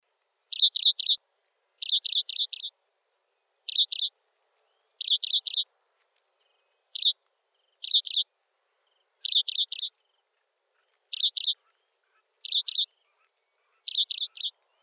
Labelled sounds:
African Pipit (Anthus cinnamomeus)
- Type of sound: song
- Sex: male
- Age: adult
- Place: JB Marks Local Municipality (near Potchefstroom), Southern DC, North West, South Africa
- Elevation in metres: 1500
- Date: 1965-12-15 07:00